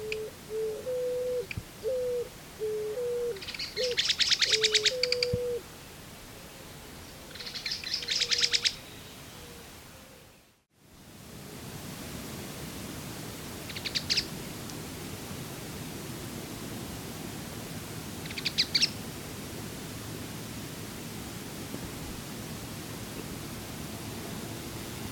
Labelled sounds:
Necklaced Spinetail (Synallaxis stictothorax)